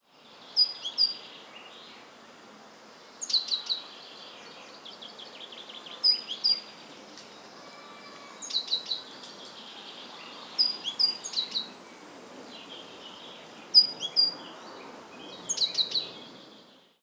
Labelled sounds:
Great Tit (Parus major)
- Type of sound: alarm call
- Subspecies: major
- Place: Andon, Alpes-Maritimes, Provence-Alpes-Côte d'Azur, France
- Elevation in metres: 1100
- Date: 2016-05-28 12:00
- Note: High-pas filtered (1000Hz, 6dB)